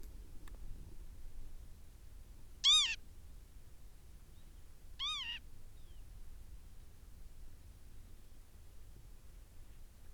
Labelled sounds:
Northern Lapwing (Vanellus vanellus)
- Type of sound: call
- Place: Ryedale District (near Helperthorpe), North Yorkshire, England, United Kingdom
- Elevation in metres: 80
- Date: 2011-07-02 21:56